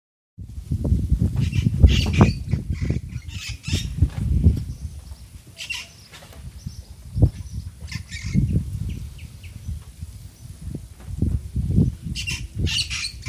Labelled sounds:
Short-tailed Parrot (Graydidascalus brachyurus)
- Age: adult
- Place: Santarém, State of Pará, Brazil
- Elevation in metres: 10
- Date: 2020-04-26 10:17